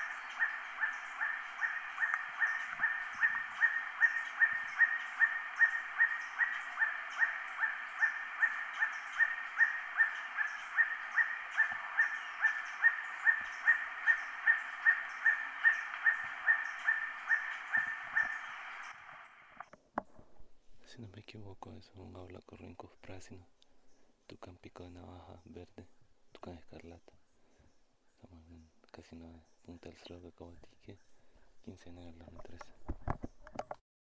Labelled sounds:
Emerald Toucanet (Aulacorhynchus prasinus)
- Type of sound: song